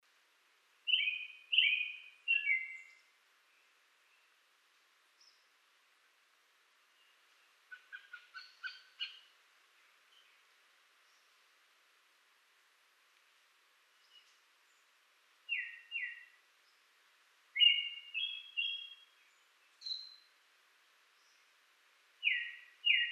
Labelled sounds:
Black Thrush (Turdus infuscatus)
- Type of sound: song
- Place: Campamento El Triunfo, Chiapas, Mexico
- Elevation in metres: 1900
- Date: 2015-03-23 17:39
- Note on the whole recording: 2nd recording of this individual, based on probably one of the two just recorded, but hard to tell because I can't see them and they are moving around some; singing from the windy canopy, not seen